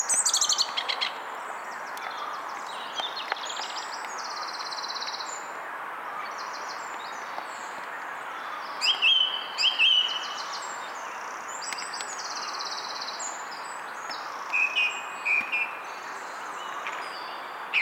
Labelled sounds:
Song Thrush (Turdus philomelos)
- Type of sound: song
- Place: Cork, Cork City, County Cork, Ireland
- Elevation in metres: 10
- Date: 2018-12-16 15:15